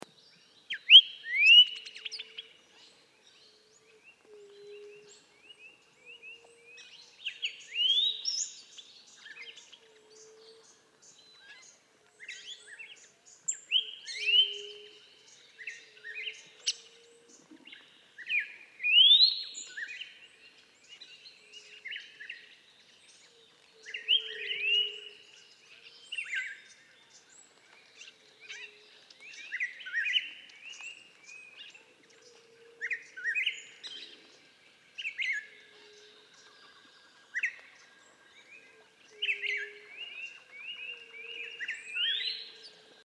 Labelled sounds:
Cinnamon-bellied Saltator (Saltator grandis)
- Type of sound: song
- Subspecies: vigorsii
- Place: Pichilingue Road, Sinaloa, Mexico
- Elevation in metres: 200
- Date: 2019-04-18 07:19
- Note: chatter by second bird (duet like) after first song; not seen